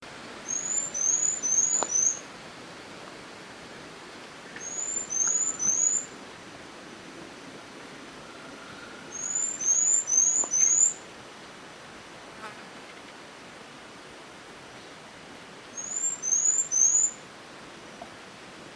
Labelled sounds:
Fawn-breasted Tanager (Pipraeidea melanonota)
- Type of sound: song
- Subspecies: melanonota
- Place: Araquari, Santa Catarina, Brazil
- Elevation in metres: 10
- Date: 2017-09-05 14:30